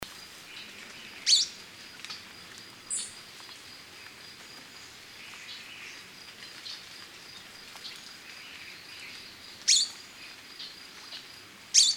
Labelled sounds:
Restinga Tyrannulet (Phylloscartes kronei)
- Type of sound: call
- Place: Reserva Volta Velha, Itapoá, SC, Brazil
- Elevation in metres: 0
- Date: 2001-07-26 08:44
- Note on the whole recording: restinga forest - natural and after playback